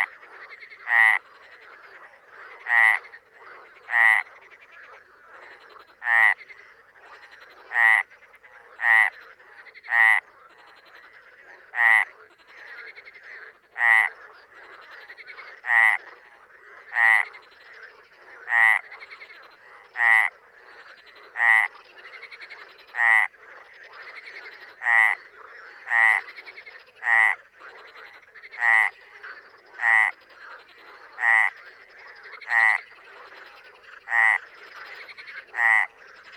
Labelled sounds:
Mediterranean Tree Frog (Hyla meridionalis)
- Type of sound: advertisement call